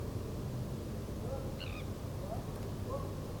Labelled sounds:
Sandwich Tern (Thalasseus sandvicensis)
- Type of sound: flight call, nocturnal flight call
- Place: Arrondissement de Caen (near Feuguerolles-Bully), Calvados, Normandie, France
- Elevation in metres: 60
- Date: 2022-05-17 23:25